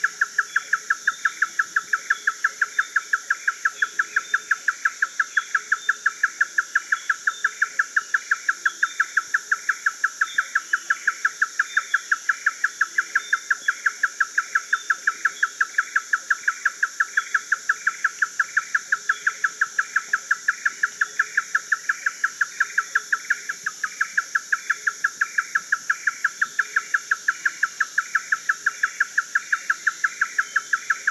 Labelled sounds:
Bornean Barbet (Psilopogon eximius)
- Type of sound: song